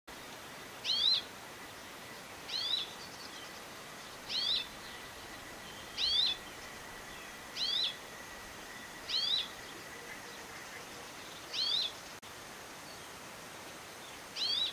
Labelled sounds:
Rock Sparrow (Petronia petronia)
- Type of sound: call
- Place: cerca del pantano de la minilla, sevilla, andalucía, Spain
- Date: 2015-05-27
- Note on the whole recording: El hábitat consiste en bosque mediterráneo de quercíneas y acebuches mezclado con matorral. El suelo es más bien escarpado y hay algunos valles en los que se acumula más la humedad y son de carácter más humbrío. También hay algunos cultivos y la zona está salpicada de construcciones destinadas al ganado, como almacenes, cercados, etc